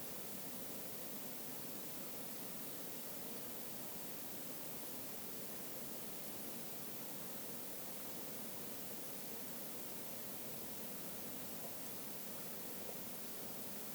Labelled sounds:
Eurasian Eagle-Owl (Bubo bubo)
- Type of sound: song